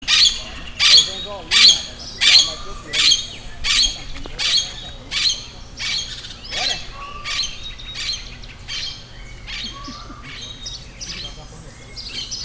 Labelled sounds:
Blue-headed Parrot (Pionus menstruus)
- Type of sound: song
- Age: adult
- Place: Diorama, Goiás, Brazil
- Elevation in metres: 500
- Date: 2023-09-02 07:56
- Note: Edge of urban area with Geysielle Souza Ribeiro